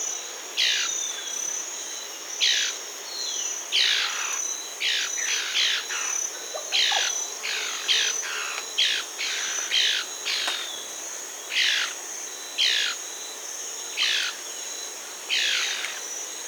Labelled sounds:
White-plumed Antbird (Pithys albifrons)
- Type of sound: call
- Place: Reserva Natural La Isla Escondida, Orito, Putumayo, Colombia
- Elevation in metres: 850
- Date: 2018-12-30 08:30
- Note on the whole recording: group of at least 5 birds at an antswarm